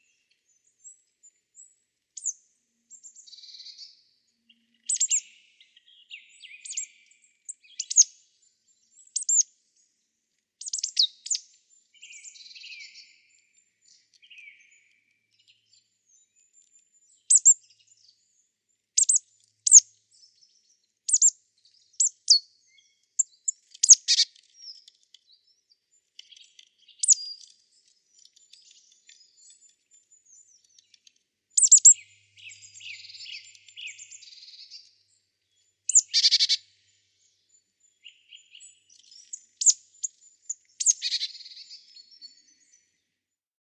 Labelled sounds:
Marsh Tit (Poecile palustris)
- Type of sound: call